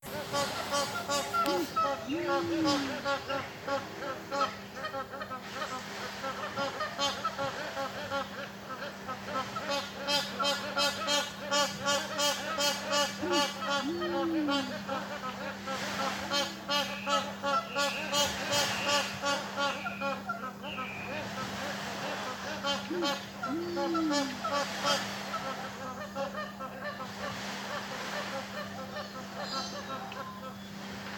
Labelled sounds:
Magpie Goose (Anseranas semipalmata)
- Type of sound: call
- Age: adult
- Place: Nightcliff, Darwin Municipality, Northern Territory, Australia
- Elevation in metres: 10
- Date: 2021-11-19 06:13
- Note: calling from top of palm tree